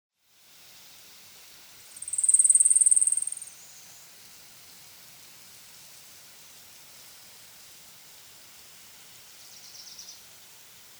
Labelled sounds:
Blackpoll Warbler (Setophaga striata)
- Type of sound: song
- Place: northern Connecticut Lakes area, Coos County, New Hampshire, United States
- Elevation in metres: 600
- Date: 2012-06-02 21:41